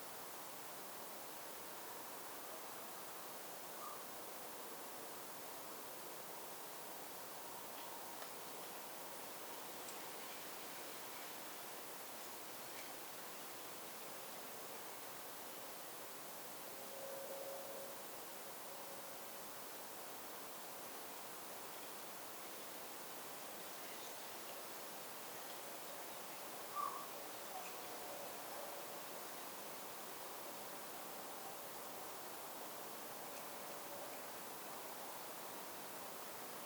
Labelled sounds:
Eurasian Bittern (Botaurus stellaris)
- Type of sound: flight call